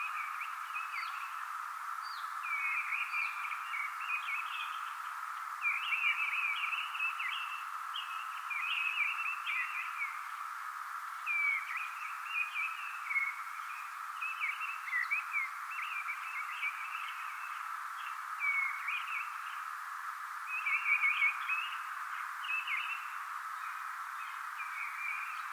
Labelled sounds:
Song Thrush (Turdus philomelos)
- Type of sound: song